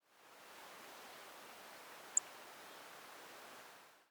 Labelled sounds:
Song Thrush (Turdus philomelos)
- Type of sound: flight call
- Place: Sääre, Saaremaa Parish, Saare County, Estonia
- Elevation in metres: 0
- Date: 2022-10-24 07:30